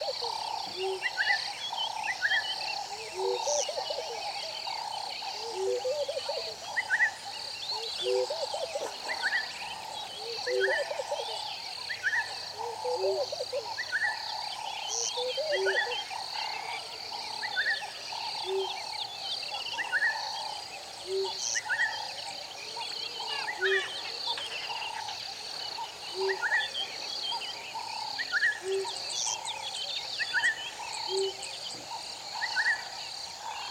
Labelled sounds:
Streaky-breasted Flufftail (Sarothrura boehmi)
- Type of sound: song
- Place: Zaagkuildrift road to Kgomo-Kgomo, Gauteng, South Africa
- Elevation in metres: 1000
- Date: 2021-02-25 07:30
- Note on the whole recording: Village cattle call in parts of recording